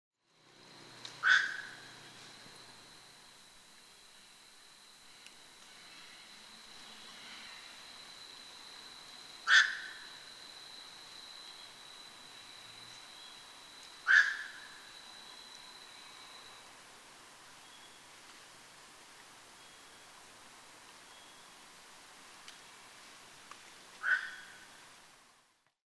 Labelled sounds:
Black-crowned Night Heron (Nycticorax nycticorax)
- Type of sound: call
- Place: Mohan area, Corbett NP buffer zone, Uttarakhand, India
- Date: 2019-04-10 18:30